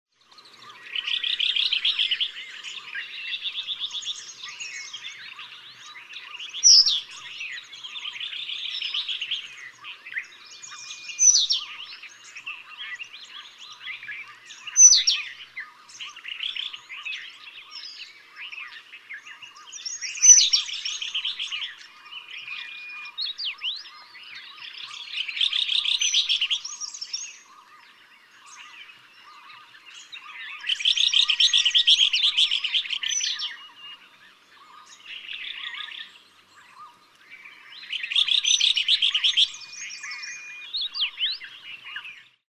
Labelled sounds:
Crested Finchbill (Spizixos canifrons)
- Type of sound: song
- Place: Shilong - Cherrapunjee rd, Meghalaya, India
- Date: 2018-03-28 06:15